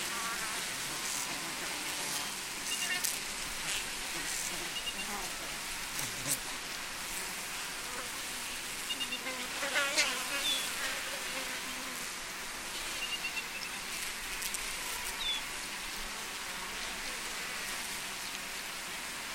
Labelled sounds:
Corsican Finch (Carduelis corsicana)
- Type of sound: call